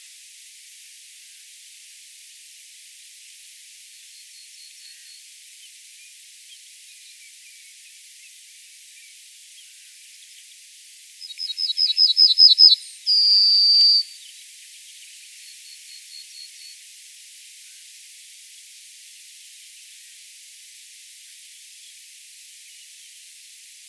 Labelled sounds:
Pine Bunting (Emberiza leucocephalos)
- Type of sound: song